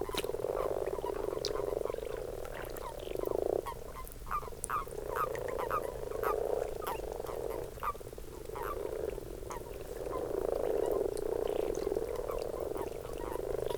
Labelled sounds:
Common Frog (Rana temporaria)
- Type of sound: advertisement call